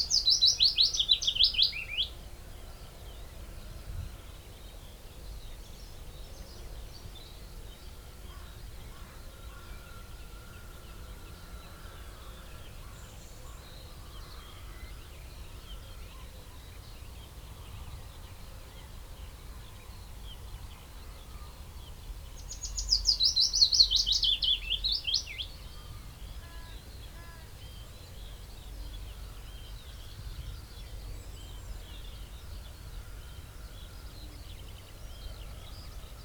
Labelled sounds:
Willow Warbler (Phylloscopus trochilus)
- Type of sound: song